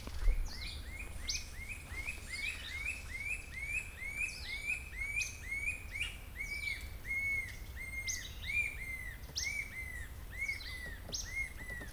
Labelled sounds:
Black-breasted Puffbird (Notharchus pectoralis)
- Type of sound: song
- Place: Pipeline Road, Soberania National Park, Panama
- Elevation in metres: 70
- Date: 2017-03-09 08:30
- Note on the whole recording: These 3 songs were taken from about 2 minutes of recording. Pecking in the background was by a Cinnamon Woodpecker